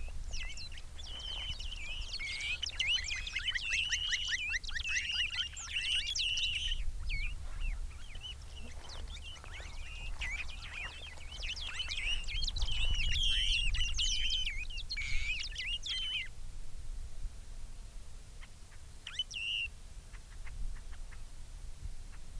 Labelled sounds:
Yellow-rumped Marshbird (Pseudoleistes guirahuro)
- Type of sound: song